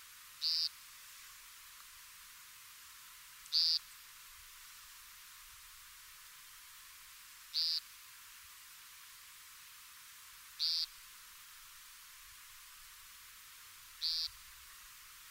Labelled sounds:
American Woodcock (Scolopax minor)